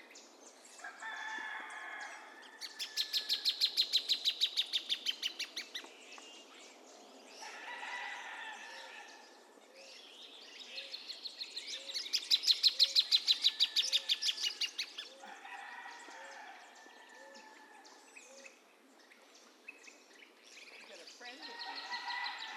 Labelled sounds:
Plain Thornbird (Phacellodomus inornatus)